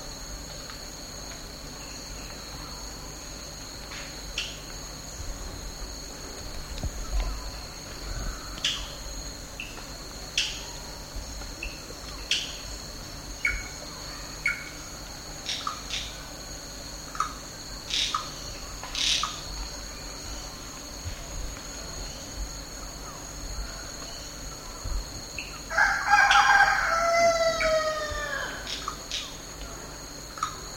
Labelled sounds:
Hair-crested Drongo (Dicrurus hottentottus)
- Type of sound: song